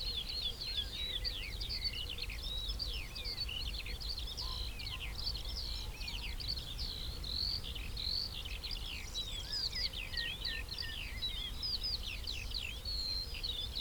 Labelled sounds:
Eurasian Skylark (Alauda arvensis)
- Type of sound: song